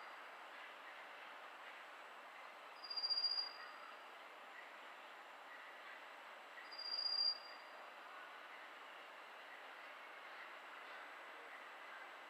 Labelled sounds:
Rufous-faced Warbler (Abroscopus albogularis)
- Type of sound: song